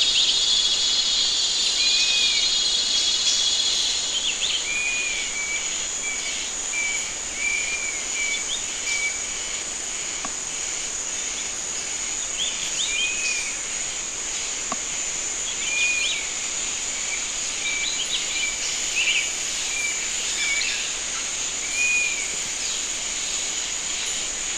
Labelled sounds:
Sclater's Antwren (Myrmotherula sclateri)
- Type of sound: song